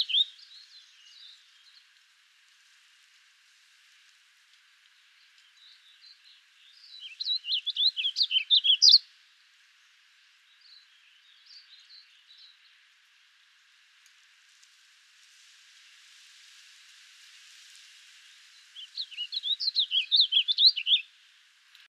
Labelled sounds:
Warbling Vireo (Vireo gilvus)
- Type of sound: song